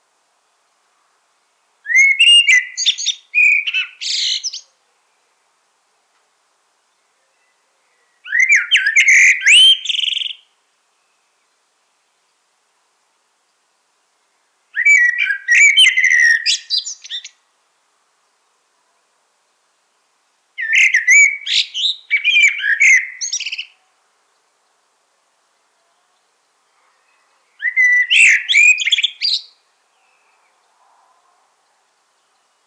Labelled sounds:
Common Blackbird (Turdus merula)
- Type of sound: song